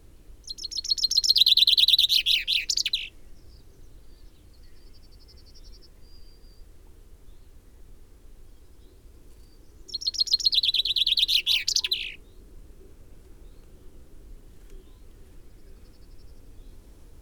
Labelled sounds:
Common Chaffinch (Fringilla coelebs)
- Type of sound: song